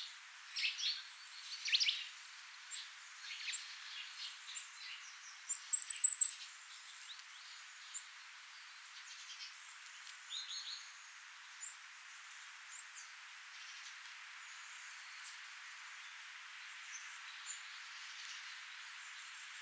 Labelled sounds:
Goldcrest (Regulus regulus)
- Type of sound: call